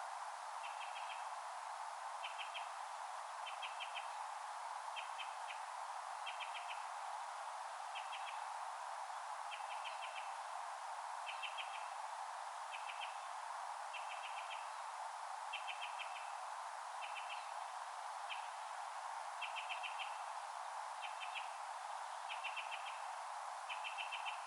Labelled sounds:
Red Crossbill (Loxia curvirostra)
- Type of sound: call